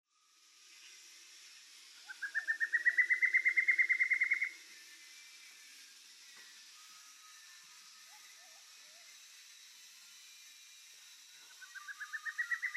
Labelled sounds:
Plumbeous Antbird (Myrmelastes hyperythrus)
- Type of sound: song
- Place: Tipishca Lodge, Madre de Dios, Peru
- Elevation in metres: 220
- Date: 2013-02-21 05:41